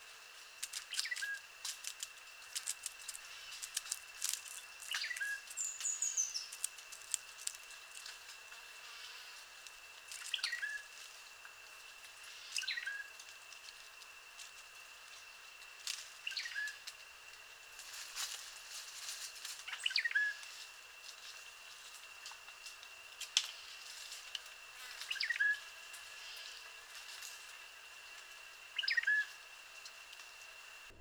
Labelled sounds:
White-bellied Wren (Uropsila leucogastra)
- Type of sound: song
- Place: Reserva la Florida, Tapijulapa, Tacotalpa, Tabasco, Mexico
- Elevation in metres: 70
- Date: 2024-04-07 09:53